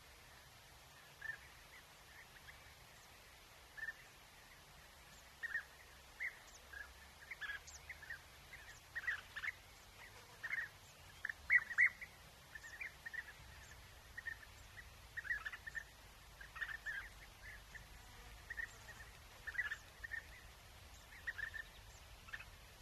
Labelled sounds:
European Bee-eater (Merops apiaster)